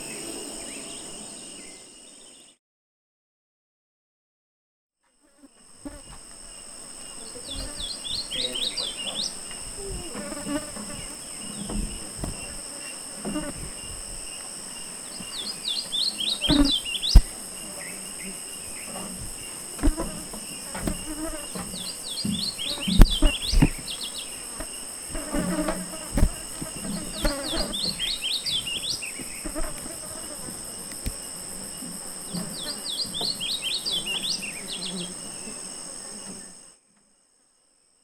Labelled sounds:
Southern Yellowthroat (Geothlypis velata)
- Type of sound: song